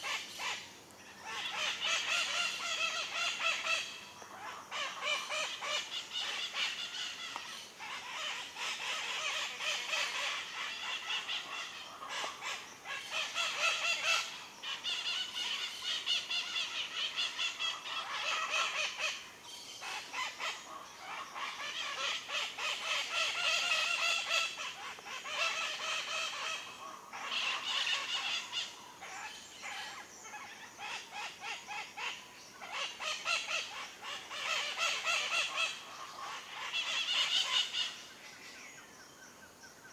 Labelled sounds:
White-eyed Parakeet (Psittacara leucophthalmus)
- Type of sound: song